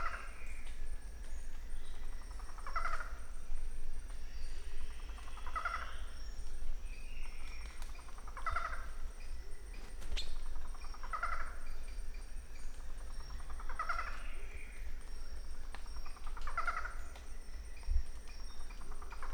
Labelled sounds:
Barred Forest Falcon (Micrastur ruficollis)
- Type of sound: song